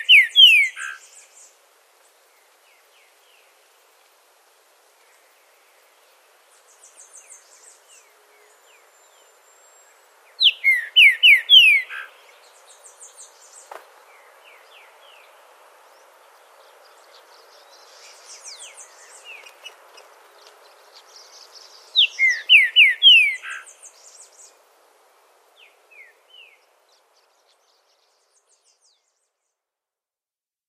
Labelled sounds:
Green-winged Saltator (Saltator similis)
- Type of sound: song